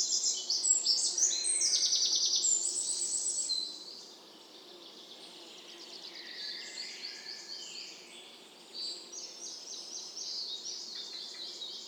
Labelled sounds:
Eurasian Wren (Troglodytes troglodytes)
- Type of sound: song